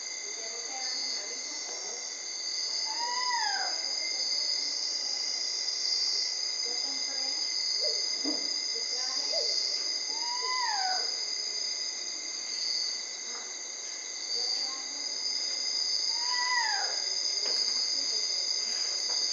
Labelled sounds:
Mottled Owl (Strix virgata)
- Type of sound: call